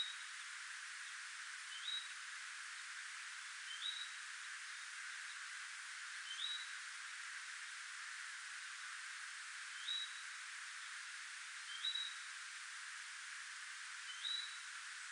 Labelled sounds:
Eurasian Siskin (Spinus spinus)